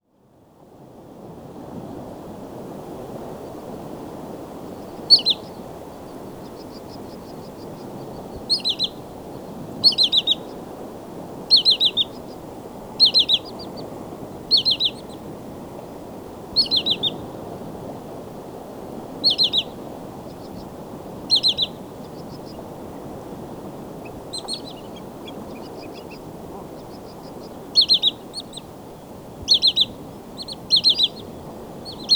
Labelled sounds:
Wood Sandpiper (Tringa glareola)
- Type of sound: call, flight call
- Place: Robertsfors Ö, Robertsfors Municipality, Västerbottens län, Sweden
- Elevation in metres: 0
- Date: 2023-07-23 01:00